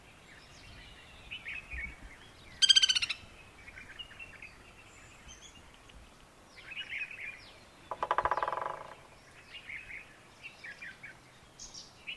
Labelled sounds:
White-naped Woodpecker (Chrysocolaptes festivus)
- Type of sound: call, drumming, song
- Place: Nilgiris, Tamil Nadu, India
- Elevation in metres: 950
- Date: 2009-02-15 09:00